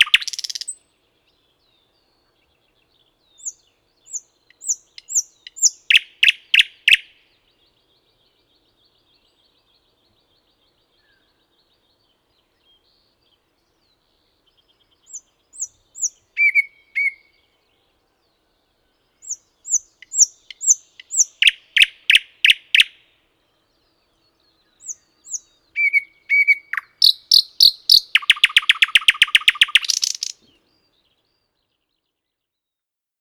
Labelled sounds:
Thrush Nightingale (Luscinia luscinia)
- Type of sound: song